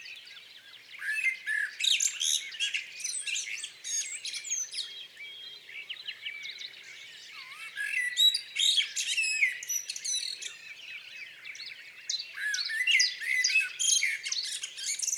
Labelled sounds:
Common Blackbird (Turdus merula)
- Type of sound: song